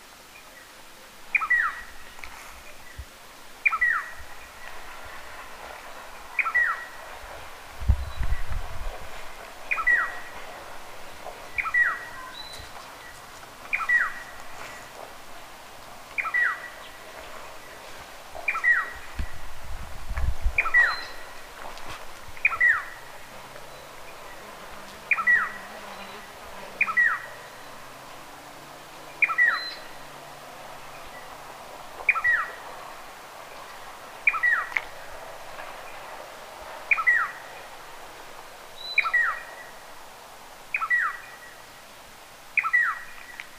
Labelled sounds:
Rosy Thrush-tanager (Rhodinocichla rosea)
- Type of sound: song